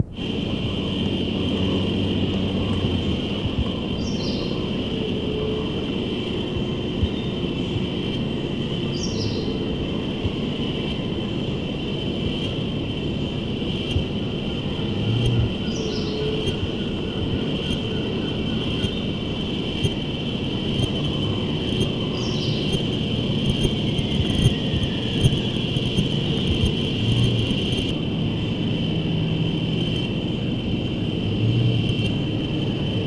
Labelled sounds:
Great Curassow (Crax rubra)
- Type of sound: song
- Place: La Jungla, Los Tuxtlas, Vera Cruz, Mexico
- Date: 2003-04-06 09:30
- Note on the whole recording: ID certainty 95%. (Archiv. tape 161 side B track 3 seq. B)